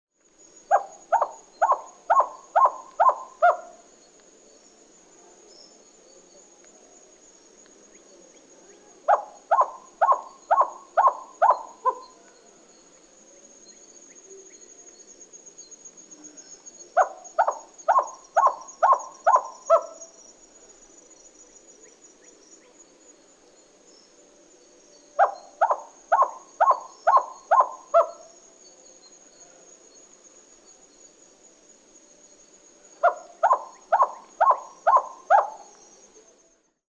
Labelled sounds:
Torotoroka Scops Owl (Otus madagascariensis)
- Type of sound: song
- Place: Ifaty spiny forest, Toliara, Madagascar
- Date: 2012-10-16 18:30